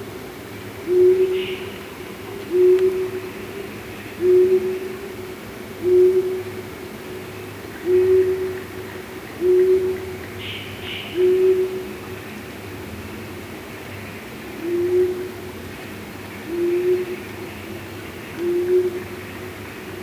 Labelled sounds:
Brush Bronzewing (Phaps elegans)
- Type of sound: song